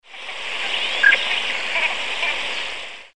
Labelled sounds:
Yellow-billed Pintail (Anas georgica)
- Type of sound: call
- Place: PN Lago Puelo, Chubut, Argentina